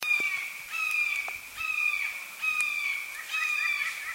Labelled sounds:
Red-shouldered Hawk (Buteo lineatus)
- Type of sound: flight call
- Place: Agatha A. Durland Scout Reservation, Putnam Valley, New York, United States
- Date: 2013-04-07 8:10
- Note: All I managed to get of a bird as it flew over and called